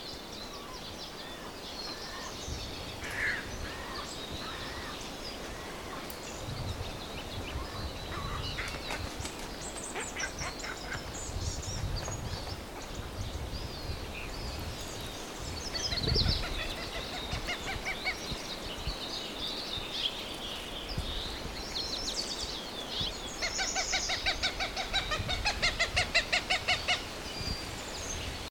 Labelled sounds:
Cooper's Hawk (Accipiter cooperii)
- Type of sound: call